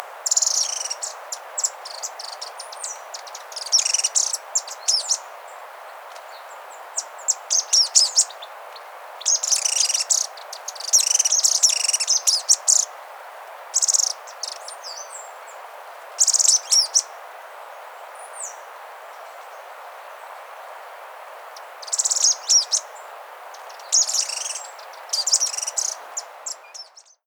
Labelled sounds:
Agile Tit-Tyrant (Uromyias agilis)
- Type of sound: call
- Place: Provincia de Napo, Ecuador
- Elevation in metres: 3600
- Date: 2017-09-12 08:30